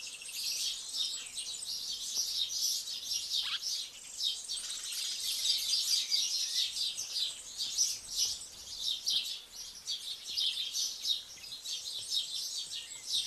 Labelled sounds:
House Sparrow (Passer domesticus)